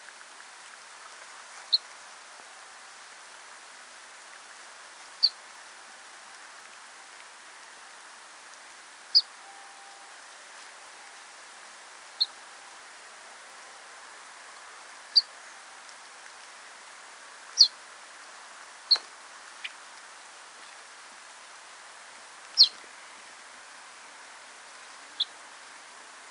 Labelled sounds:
Ortolan Bunting (Emberiza hortulana)
- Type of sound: call
- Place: Hochfläche östlich Hochdorf an der Enz bei Ludwigsburg, Baden-Württemberg, Germany
- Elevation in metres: 340
- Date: 2015-08-31 09:30